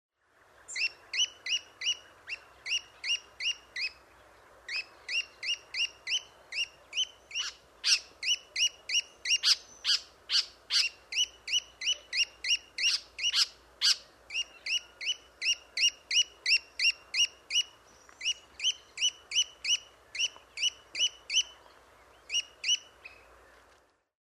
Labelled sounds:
Yellow Oriole (Icterus nigrogularis)
- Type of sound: call
- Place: Ecoparque Los Besotes, Valledupar, Cesar, Colombia
- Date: 2021-11-13 08:00